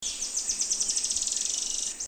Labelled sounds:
Ash-winged Antwren (Euchrepomis spodioptila)
- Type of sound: song
- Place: Presidente Figueiredo, Amazonas, Brazil
- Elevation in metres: 150
- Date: 2015-07-26 08:30